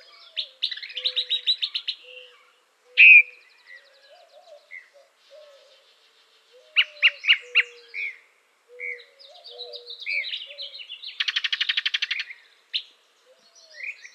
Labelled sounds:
Yellow-breasted Chat (Icteria virens)
- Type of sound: song